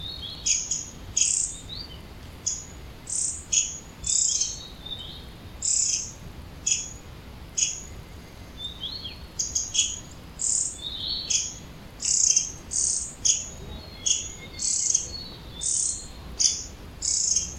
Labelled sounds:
White-eared Sibia (Heterophasia auricularis)
- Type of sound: call
- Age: adult
- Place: Xinyi Township, Nantou County, Taiwan Province, Taiwan
- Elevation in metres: 2600
- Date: 2020-03-02 08:00